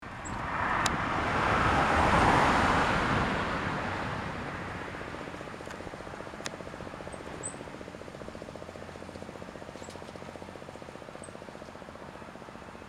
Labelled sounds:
Coal Tit (Periparus ater)
- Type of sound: call
- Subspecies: ater
- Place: Toky, Pidvolochys'kyi district, Ternopil's'ka oblast, Ukraine
- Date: 2017-09-29 10:40